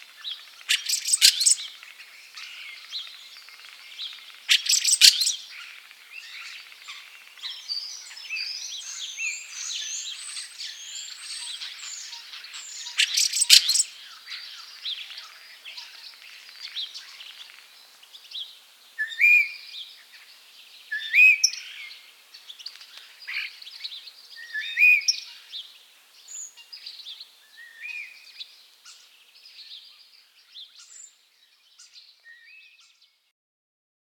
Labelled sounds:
Common Starling (Sturnus vulgaris)